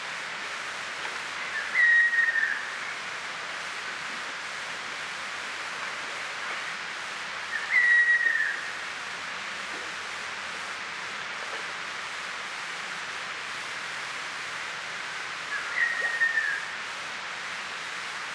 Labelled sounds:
Cinnamon Attila (Attila cinnamomeus)
- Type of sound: call
- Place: Rio do Coco, Parque Estadual do Cantão, Pium, Tocantins, Brazil
- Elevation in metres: 140
- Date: 2000-01-16 10:00
- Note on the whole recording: DCB 300-5